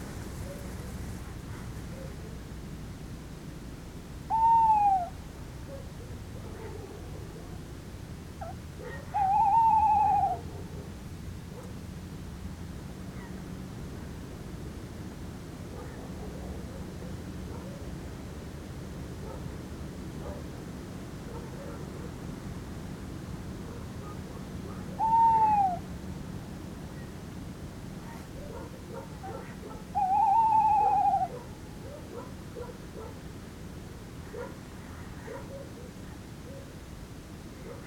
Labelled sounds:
Tawny Owl (Strix aluco)
- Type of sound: song